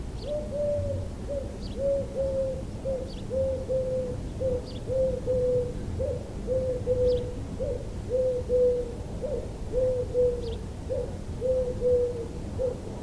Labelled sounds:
Eurasian Collared Dove (Streptopelia decaocto)
- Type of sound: call
- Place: Roosendaal, Roosendaal, Noord-Brabant, Netherlands
- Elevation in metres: 10
- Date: 2021-07-17 19:45